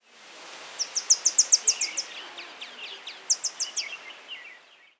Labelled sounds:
Mauritius Fody (Foudia rubra)
- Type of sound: song
- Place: Alexandra Falls, Black River Gorges National Park, Savanne District, Mauritius
- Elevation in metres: 650
- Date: 2017-10-04 17:00